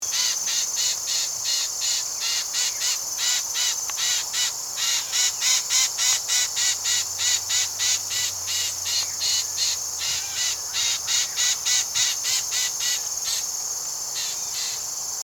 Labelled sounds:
White-eyed Vireo (Vireo griseus)
- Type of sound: call
- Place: Pleasant Creek Wildlife Management Area, Taylor County, West Virginia, United States
- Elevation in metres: 400
- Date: 2023-08-31 08:30
- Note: About 5m away in scrubby secondary forest